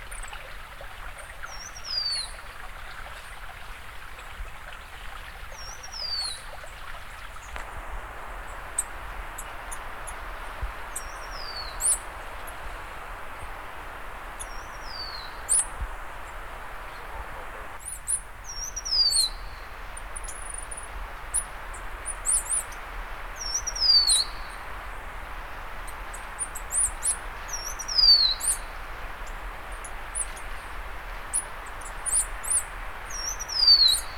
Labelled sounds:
Chestnut-bellied Mountain Tanager (Dubusia castaneoventris)
- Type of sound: song